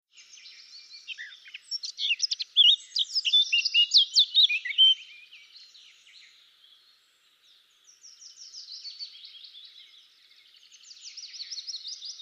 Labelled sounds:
Eurasian Blackcap (Sylvia atricapilla)
- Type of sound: song
- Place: Almnäs, Hjo, Västergötland, Sweden
- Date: 2008-05-10